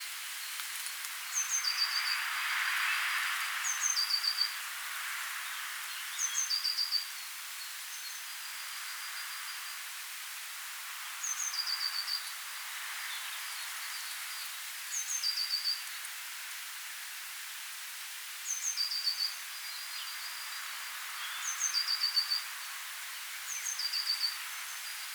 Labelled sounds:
Eurasian Blue Tit (Cyanistes caeruleus)
- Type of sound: song
- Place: Turó de Valldaura, Barcelona, Cataluña, Spain
- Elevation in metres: 420
- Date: 2016-05-01 07:00
- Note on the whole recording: Sunny, but cold and windy morning. I have applied a high pass filter of 1500 KHz